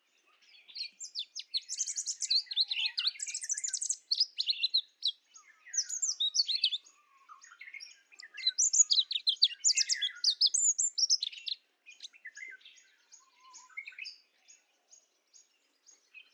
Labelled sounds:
Pallas's Leaf Warbler (Phylloscopus proregulus)
- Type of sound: subsong
- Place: Pak Sha O, Sai Kung District, New Territories, Hong Kong, China
- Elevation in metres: 70
- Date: 2013-03-08 07:00
- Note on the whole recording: Shrubby garden with trees at edge of evergreen broadleaf secondary forest. Normalised, 10dB NR, 12dB HP 1500Hz